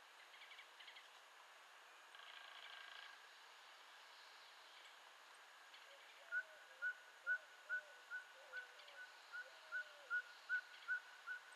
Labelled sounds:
Colima Pygmy Owl (Glaucidium palmarum)
- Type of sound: song